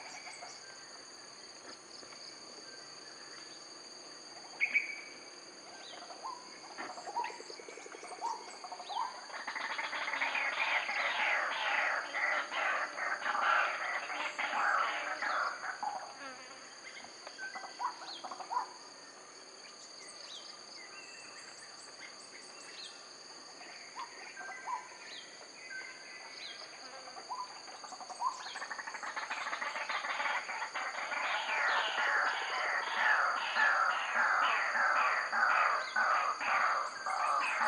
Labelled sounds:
White-breasted Waterhen (Amaurornis phoenicurus)
- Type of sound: call